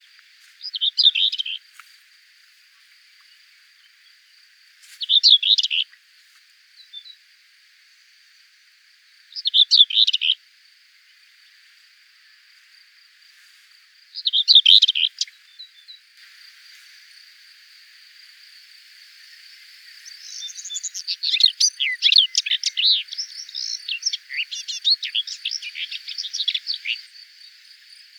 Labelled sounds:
Common Whitethroat (Curruca communis)
- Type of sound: song
- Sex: male
- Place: Firenzuola, Città Metropolitana di Firenze, Toscana, Italy
- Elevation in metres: 850
- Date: 2011-06-15 11:30